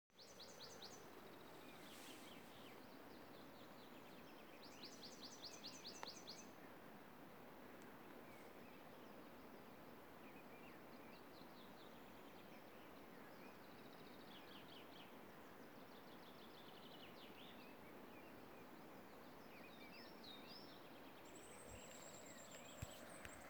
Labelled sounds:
Marsh Tit (Poecile palustris)
- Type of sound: song
- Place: Torrent de Tarambel near Gimillan, Cogne, Valle d'Aosta, Italy
- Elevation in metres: 2000
- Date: 2017-05-29 09:00